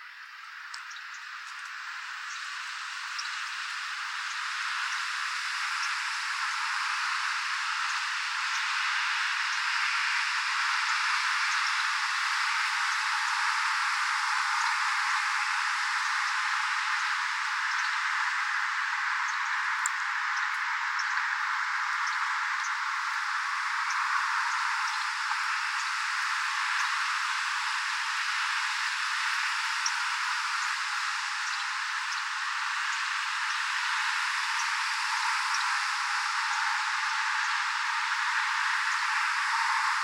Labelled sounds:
Yellowhammer (Emberiza citrinella)